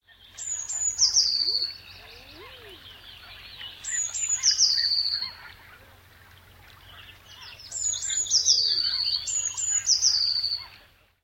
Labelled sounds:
Eurasian Blue Tit (Cyanistes caeruleus)
- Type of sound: song
- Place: Hurppu, Virolahti, Finland
- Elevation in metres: 0
- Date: 2009-05-17 07:00